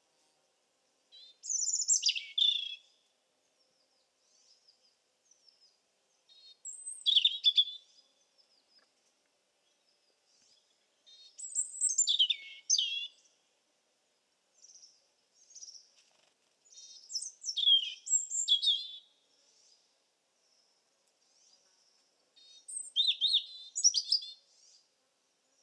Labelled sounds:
European Robin (Erithacus rubecula)
- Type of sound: song